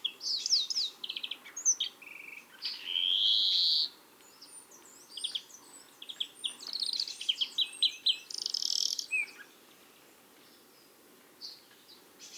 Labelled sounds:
European Greenfinch (Chloris chloris)
- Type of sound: song